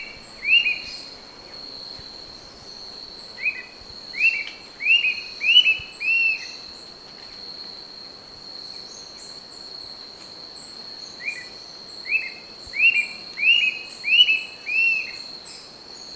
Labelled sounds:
Bright-rumped Attila (Attila spadiceus)
- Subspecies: parvirostris
- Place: RNA El Dorado, Sierra de Santa Marta, Magdalena, Colombia
- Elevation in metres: 2000
- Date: 2018-09-07 06:30